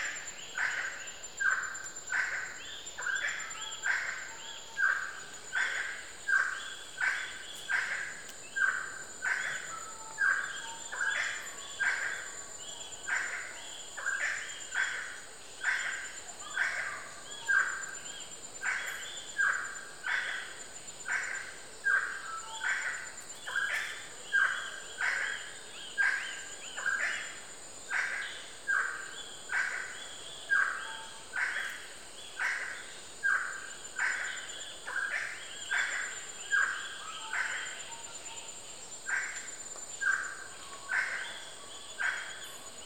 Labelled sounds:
Helmeted Friarbird (Philemon buceroides)
- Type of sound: call